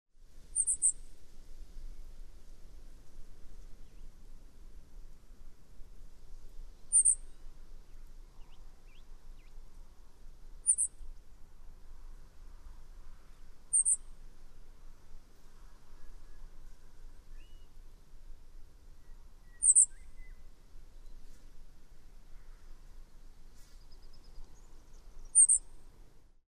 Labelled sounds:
Southern Emu-wren (Stipiturus malachurus)
- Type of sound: call
- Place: Anglesea, Victoria, Australia
- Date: 2023-10-13 11:00